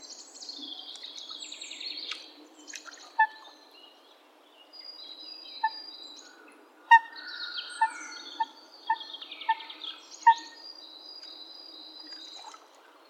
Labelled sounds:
Eurasian Coot (Fulica atra)
- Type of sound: song
- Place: Brummen, Brummen, Gelderland, Netherlands
- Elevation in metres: 20
- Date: 2019-04-18 10:30